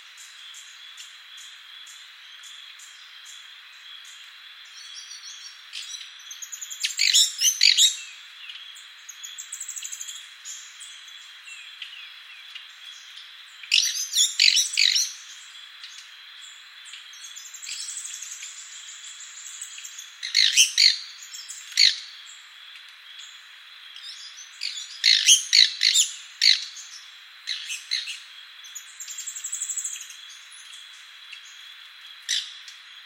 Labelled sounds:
Crested Ant Tanager (Habia cristata)
- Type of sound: call